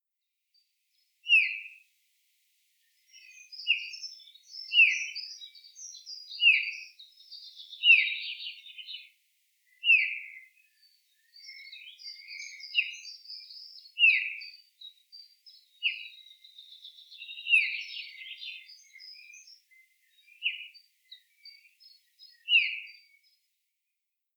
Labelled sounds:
Eurasian Bullfinch (Pyrrhula pyrrhula)
- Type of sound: song
- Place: Essen-Werden, Ruhrgebiet, Nordrhein-Westfalen, Germany
- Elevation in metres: 90
- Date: 2016-05-11 13:39